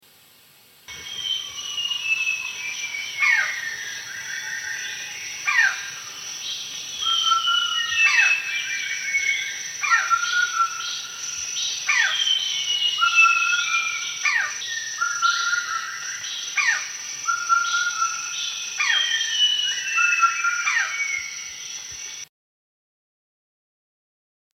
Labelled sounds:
White-bellied Woodpecker (Dryocopus javensis)
- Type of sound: call
- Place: Taman Negara, Pahang, Malaysia